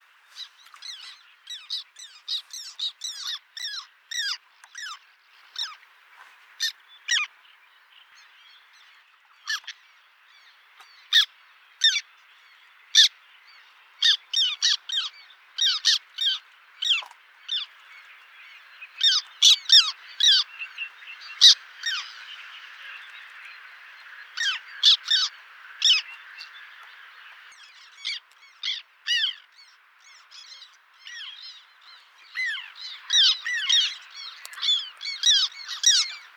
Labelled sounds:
Black Tern (Chlidonias niger)
- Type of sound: flight call
- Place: Gorgova, Comuna Maliuc, Județul Tulcea, Romania
- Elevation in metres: 0
- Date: 2014-05-09 11:30
- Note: Some birds fly near the boat. Calls from the tern colony in background